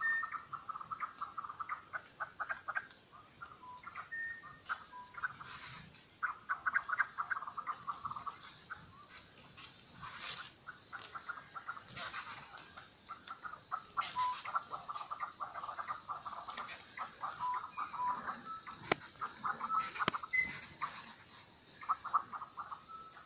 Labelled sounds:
Song Wren (Cyphorhinus phaeocephalus)